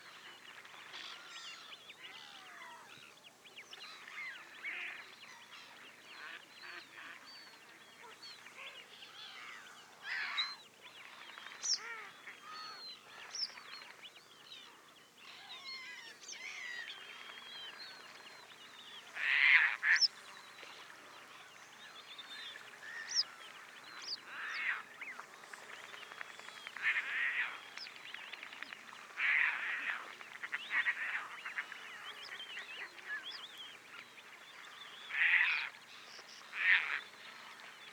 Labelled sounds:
Caspian Tern (Hydroprogne caspia)
- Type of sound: call